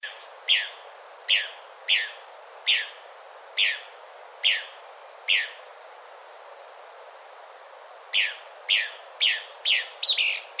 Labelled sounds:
Three-striped Flycatcher (Conopias trivirgatus)
- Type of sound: call
- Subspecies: trivirgatus
- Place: Parque do Zizo, Sao Paulo State, Brazil
- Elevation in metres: 700
- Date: 2016-09-08 17:00